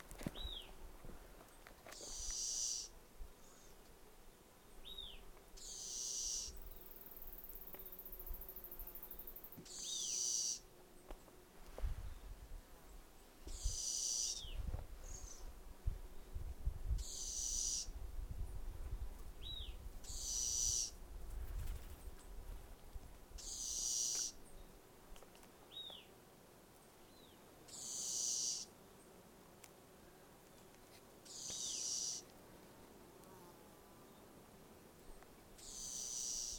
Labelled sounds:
Flame-throated Warbler (Oreothlypis gutturalis)
- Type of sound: call
- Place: Volcan Irazu National Park, Costa Rica
- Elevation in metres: 3400
- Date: 2019-03-10 07:30